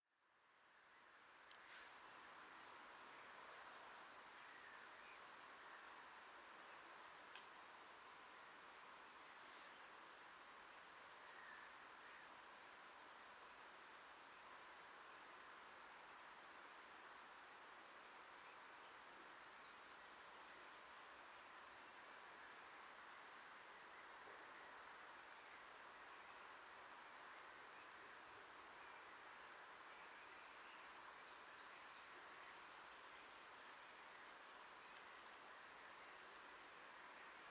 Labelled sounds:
Eurasian Penduline Tit (Remiz pendulinus)
- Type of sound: song
- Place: Soinaste, Kambja Parish, Tartu County, Estonia
- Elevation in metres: 30
- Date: 2022-04-29 10:00